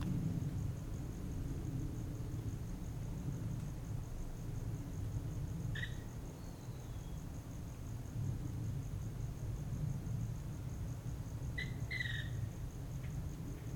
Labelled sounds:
Flammulated Bamboo Tyrant (Hemitriccus flammulatus)
- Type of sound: song
- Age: adult
- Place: Apa do Amapá, Marina do Monteiro, Rio Branco, Acre, Brazil
- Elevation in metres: 160
- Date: 2020-12-02 10:30
- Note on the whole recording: Registro feito na APA do Amapá (Marina do Monteiro), em Rio Branco, Acre